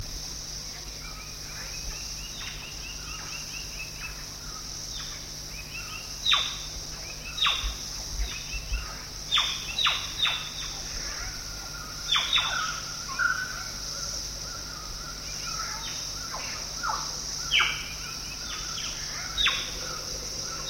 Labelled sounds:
Sri Lanka Hill Myna (Gracula ptilogenys)
- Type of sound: song
- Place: near Hakgala, c. 12 km from Nuwara Eliya, Sri Lanka
- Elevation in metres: 12
- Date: 1997-05-10
- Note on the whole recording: Previously published on AVoCet as AV5171. Certainty: 100%. ID determined by: not specifically indicated; recordist normally sees birds recorded and indicates if any question. GPS: Google Earth